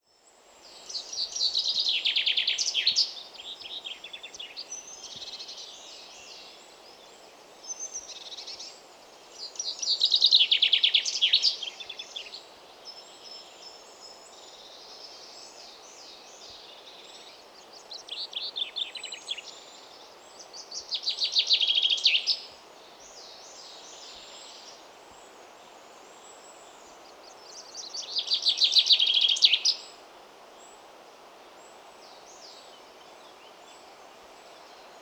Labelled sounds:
Common Chaffinch (Fringilla coelebs)
- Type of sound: song
- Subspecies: coelebs
- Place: Puilaurens, Aude, Occitanie, France
- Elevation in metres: 950
- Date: 2020-07-04 09:00